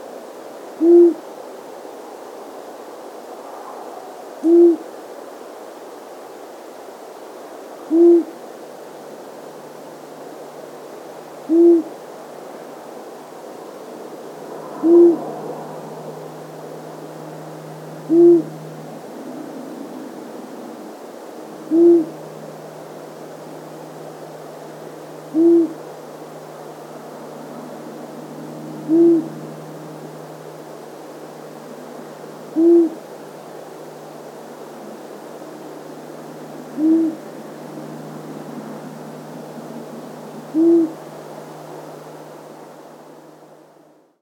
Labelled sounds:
Long-eared Owl (Asio otus)
- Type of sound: song